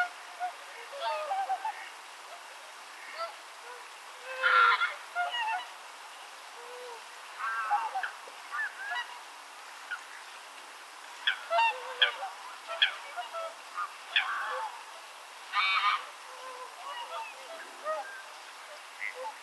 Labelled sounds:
Whooper Swan (Cygnus cygnus)